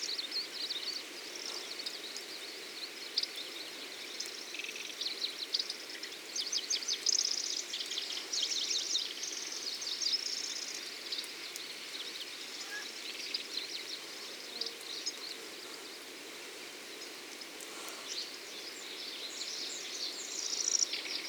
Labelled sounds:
Pallas's Grasshopper Warbler (Helopsaltes certhiola)